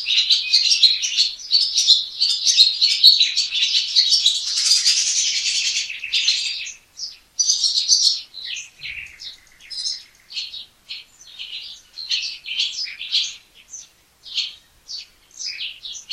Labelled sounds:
Barn Swallow (Hirundo rustica)